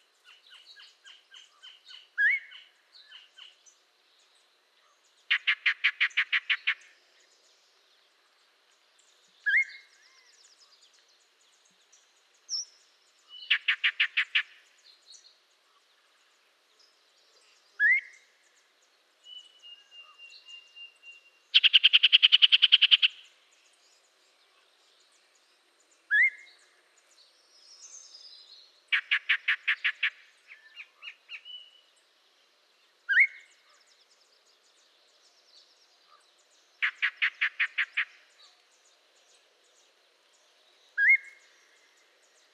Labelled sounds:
Yellow-breasted Chat (Icteria virens)
- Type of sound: song